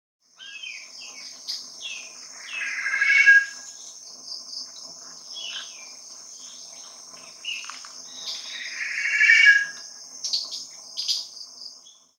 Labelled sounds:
Malayan Black Magpie (Platysmurus leucopterus)
- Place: Segamat (near Labis), Johor, Malaysia
- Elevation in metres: 100
- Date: 2022-06-30 08:30